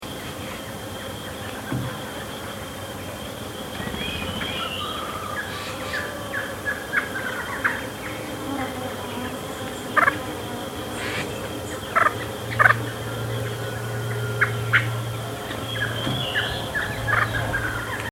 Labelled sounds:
Silvery-cheeked Antshrike (Sakesphorus cristatus)
- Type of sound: call, song
- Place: Fazenda Ribeirão, Olhos D'Água, MG, Brazil
- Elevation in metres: 814
- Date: 2007-07-11 6:42